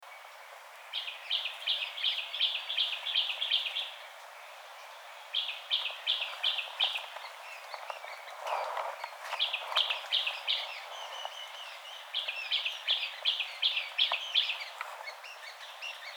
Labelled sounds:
Grey Apalis (Apalis cinerea)
- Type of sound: song
- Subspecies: cinerea
- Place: Gatwamba Forest, Kenya
- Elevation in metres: 2300
- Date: 2015-11-02 11:30